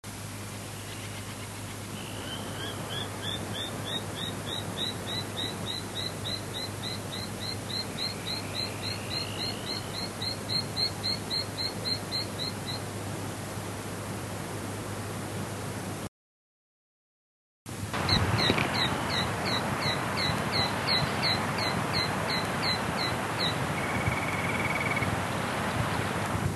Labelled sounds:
Ancash Tapaculo (Scytalopus affinis)
- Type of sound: song
- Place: Ancash: Quebrada Pucavado, e-slope Cordillera Blanca, Peru
- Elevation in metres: 4100
- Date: 1987-02-15
- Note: 15 - 18 February 1987. Ref: NK 87 IIA 285-298